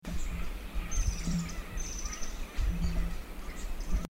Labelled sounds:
White-throated Hummingbird (Leucochloris albicollis)
- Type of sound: call
- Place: Monte Alegre, Telêmaco Borba, Paraná, Brazil
- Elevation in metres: 850
- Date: 2011-07-26 07:00
- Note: FNJV 29609 - Casa da Floresta